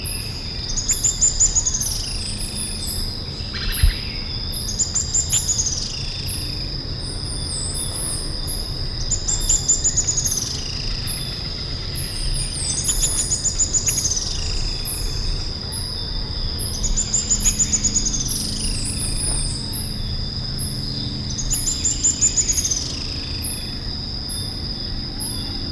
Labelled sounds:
Crested Spinetail (Cranioleuca subcristata)
- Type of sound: song
- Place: Rancho Grande area, Aragua 1200 -, Venezuela
- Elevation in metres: 1400
- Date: 1995-03-25 06:00